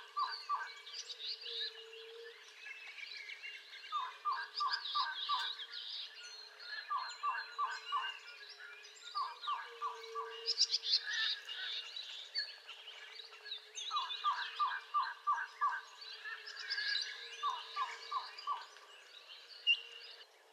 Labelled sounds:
Elegant Trogon (Trogon elegans)
- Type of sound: song